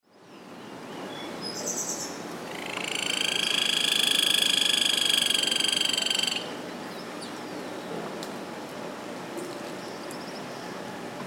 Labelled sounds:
Golden-olive Woodpecker (Colaptes rubiginosus)
- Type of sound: song
- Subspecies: rubripileus
- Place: Hoya de Loja - Área Urbana, Ecuador
- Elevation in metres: 2100
- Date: 2018-10-01 08:00